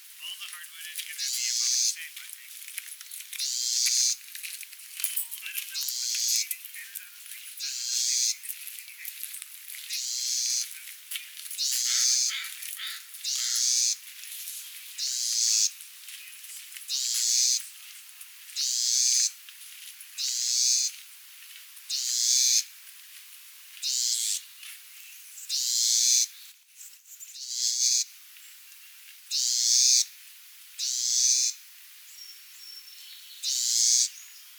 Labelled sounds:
Bewick's Wren (Thryomanes bewickii)